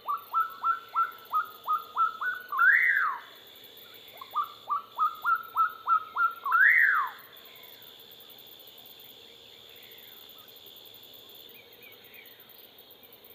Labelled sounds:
Pauraque (Nyctidromus albicollis)